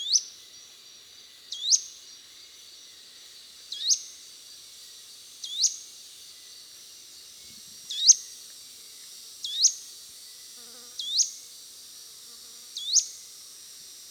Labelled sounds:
Plain Xenops (Xenops minutus)